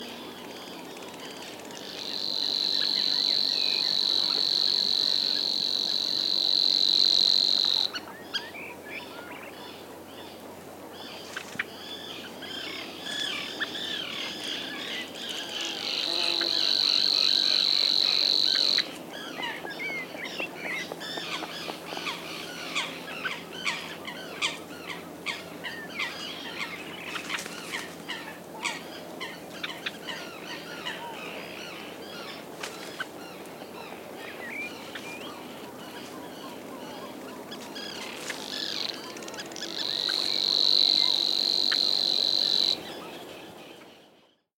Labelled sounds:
Savi's Warbler (Locustella luscinioides)
- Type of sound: song
- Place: Gampelen, Erlach, Bern, Switzerland
- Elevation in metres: 440
- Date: 2018-04-23 10:30